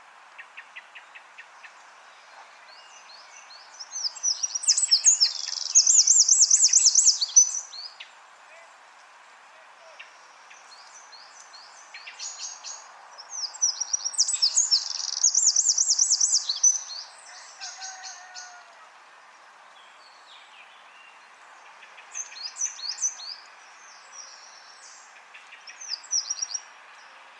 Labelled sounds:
Eurasian Wren (Troglodytes troglodytes)
- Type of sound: song